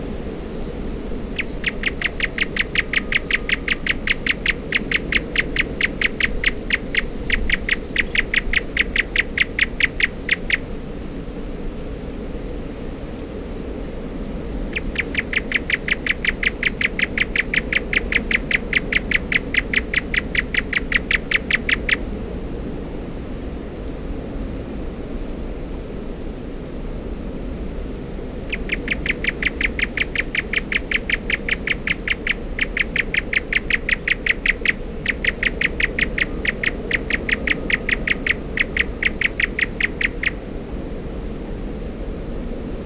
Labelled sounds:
Serra Antwren (Formicivora serrana)
- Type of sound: song
- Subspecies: littoralis
- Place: Tucuns, Armação dos Búzios, Rio de Janeiro, Brazil
- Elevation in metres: 0
- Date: 2020-11-19 11:00